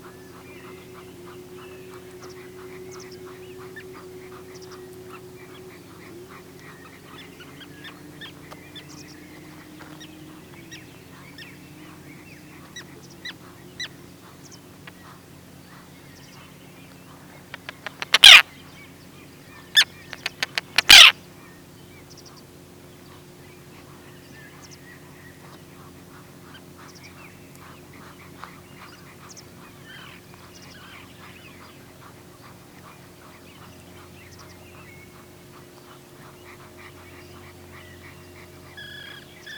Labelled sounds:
Common Tern (Sterna hirundo)